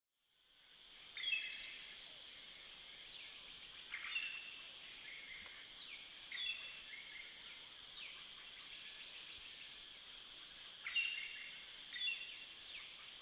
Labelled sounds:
Andaman Woodpecker (Dryocopus hodgei)
- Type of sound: call, flight call
- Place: South Andaman, Andaman and Nicobar Islands, India
- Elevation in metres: 10
- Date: 2016-10-25 05:30
- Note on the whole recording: One bird in pair calling from tall tree on slope below road. In second cut of same bird taken a minute or two later, pulsing 'gigigigigigi' flight call given several times